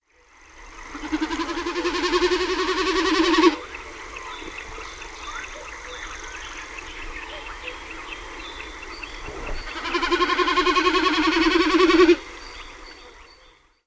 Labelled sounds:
Common Snipe (Gallinago gallinago)
- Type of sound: song
- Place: Biebrza Marshes, Dluga Luka, Poland
- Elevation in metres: 100
- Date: 2009-04-29 07:00